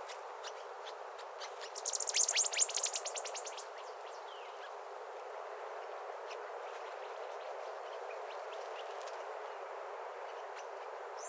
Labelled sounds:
Tit-like Dacnis (Xenodacnis parina)